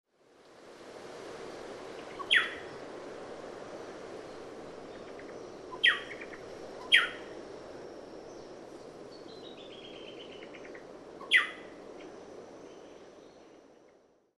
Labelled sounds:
Kadavu Honeyeater (Meliphacator provocator)
- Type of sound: call
- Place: Vunisea - Namara Road, Kadavu, Fiji
- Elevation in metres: 100
- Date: 2012-06-28 11:12
- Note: Bird holding on to some vines in lower strata in a patch of secondary forest. Inquisitiveley looking down at me from about 5m distance. Recording equipment: Telinga Pro 7 stereo dat mic, sound devices 702